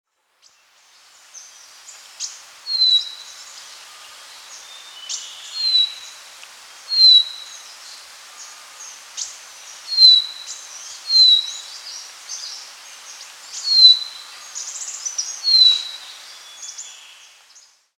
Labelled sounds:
Short-billed Minivet (Pericrocotus brevirostris)
- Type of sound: call
- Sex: male
- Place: Mongar, Bhutan
- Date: 2002-04-14